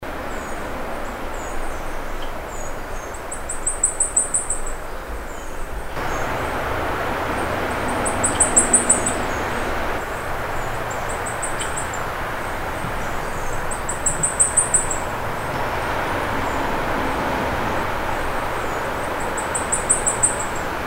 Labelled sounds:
Blackpoll Warbler (Setophaga striata)
- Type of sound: song
- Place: Talladega National Forest, Munford, Alabama, United States
- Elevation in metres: 125
- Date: 2009-05-10